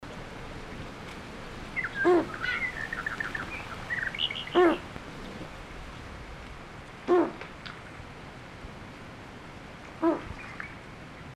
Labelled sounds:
Red-knobbed Coot (Fulica cristata)
- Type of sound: call
- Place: West Coast National Park, Western Cape, South Africa
- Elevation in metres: 3
- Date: 2019-10-20 15:24